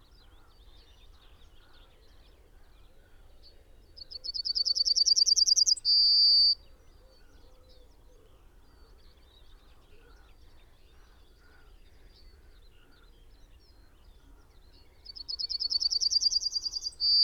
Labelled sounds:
Yellowhammer (Emberiza citrinella)
- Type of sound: song